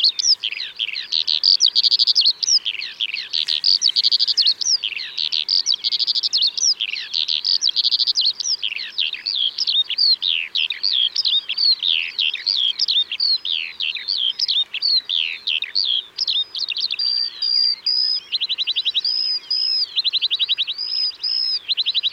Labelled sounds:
Eurasian Skylark (Alauda arvensis)
- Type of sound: song